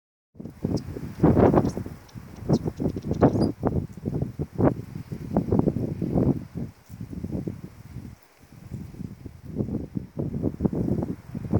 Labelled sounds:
Dinelli's Doradito (Pseudocolopteryx dinelliana)
- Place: Plata Lagoon east of La Para, Mar Chiquita, Córdoba, Argentina
- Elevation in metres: 70
- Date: 2019-09-16 14:00